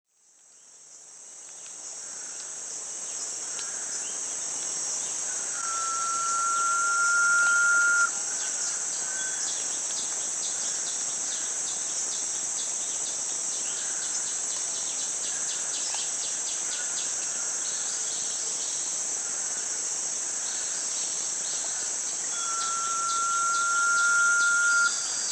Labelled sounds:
Black-crowned Pitta (Erythropitta ussheri)
- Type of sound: song
- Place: Bole River, Sabah, Borneo, Malaysia